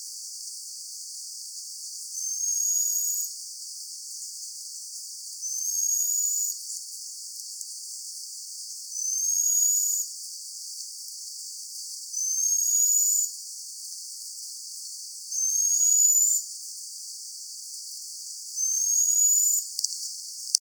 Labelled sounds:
Black-streaked Puffbird (Malacoptila fulvogularis)
- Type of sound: song